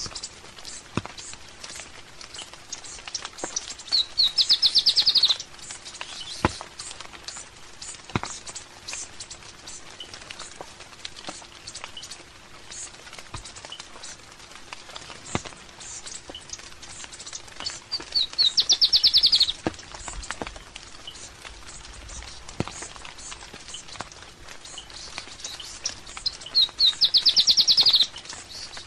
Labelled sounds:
Black-crested Warbler (Myiothlypis nigrocristata)